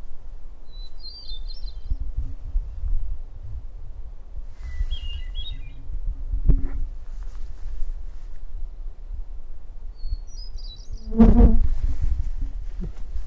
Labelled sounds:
Hermit Thrush (Catharus guttatus)
- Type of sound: song